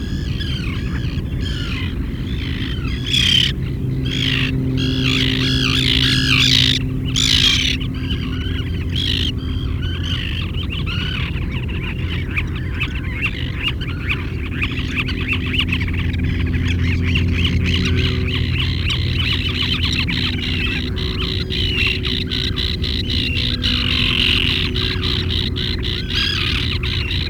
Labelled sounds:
Common Tern (Sterna hirundo)
- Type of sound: call